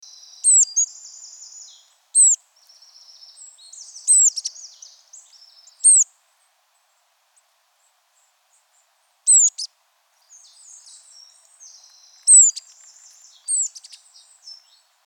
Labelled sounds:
European Crested Tit (Lophophanes cristatus)
- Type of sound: call of independent juvenile
- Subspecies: mitratus
- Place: Forêt Domaniale de Rambouillet (near Gambaiseuil), Yvelines, Île-de-France, France
- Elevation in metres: 160
- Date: 2013-08-12 11:00
- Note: This is the typical call of independent juvenile. This call is close to the begging call of the dependent juvenile ( see XC144926 ). It's his "continuation". Uttered from june to september approx. Another exemple, XC144923